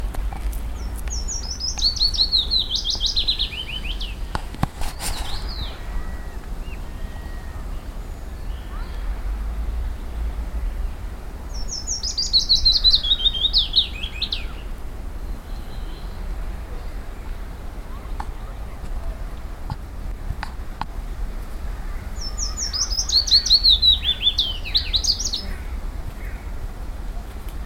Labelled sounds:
Willow Warbler (Phylloscopus trochilus)
- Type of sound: song
- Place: Palangos miesto savivaldybė (near Palanga), Palangos miesto savivaldybė, Klaipėda County, Lithuania
- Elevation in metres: 0
- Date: 2014-06-05 16:56
- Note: Dunes behind beach. Planted conifer woodland with some other bushes and tress mixed mainly in undergrowth